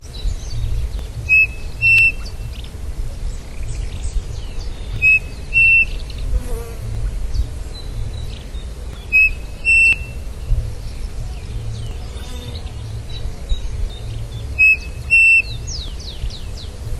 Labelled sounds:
Striped Cuckoo (Tapera naevia)
- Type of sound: song
- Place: Desembocadura del Arroyo San Antonio, Uruguay
- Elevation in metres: 10
- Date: 2011-10-28 10:30